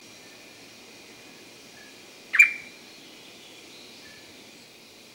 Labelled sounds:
Black-faced Antthrush (Formicarius analis)
- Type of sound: call
- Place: Cerro Humo, Sucre 600 -, Venezuela
- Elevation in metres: 900
- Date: 2003-07-30 09:15